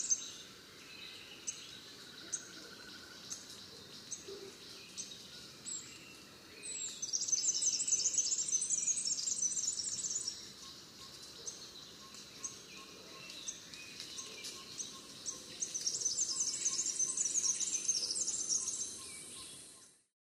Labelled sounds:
Southern Double-collared Sunbird (Cinnyris chalybeus)